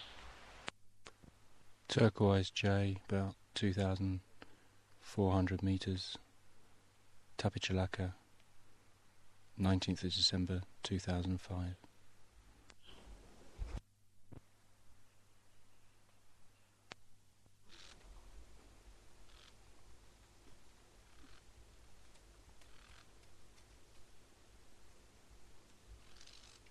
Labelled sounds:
White-browed Hemispingus (Kleinothraupis auricularis)